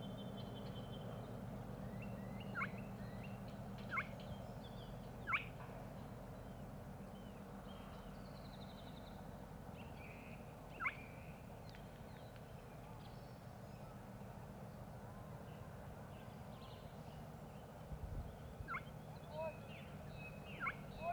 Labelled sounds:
Spotted Crake (Porzana porzana)
- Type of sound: song